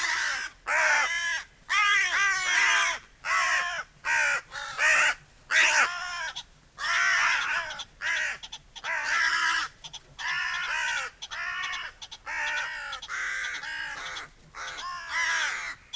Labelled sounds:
Carrion Crow (Corvus corone)